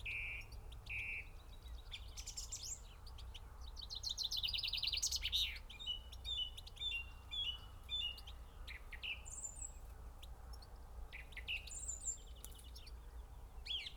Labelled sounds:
Common Chaffinch (Fringilla coelebs)
- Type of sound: song